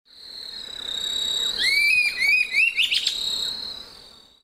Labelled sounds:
Red-billed Scythebill (Campylorhamphus trochilirostris)
- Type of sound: song
- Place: Panorama, São Paulo, Brazil
- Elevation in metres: 250
- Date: 2009-01-11